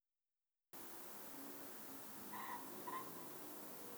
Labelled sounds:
Common Pheasant (Phasianus colchicus)
- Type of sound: call
- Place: Arrondissement Brugge (near Brugge), West-Vlaanderen, Vlaams Gewest, Belgium
- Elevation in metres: 10
- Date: 2024-04-29 23:00